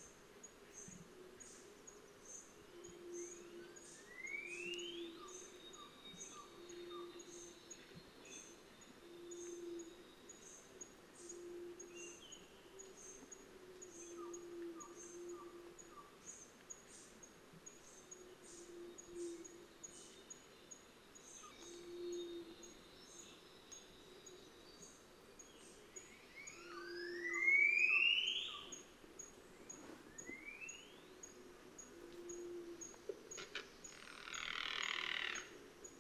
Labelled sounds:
Highland Guan (Penelopina nigra)